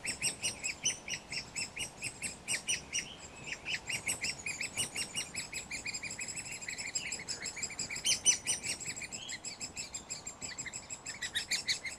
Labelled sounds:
Great Spotted Woodpecker (Dendrocopos major)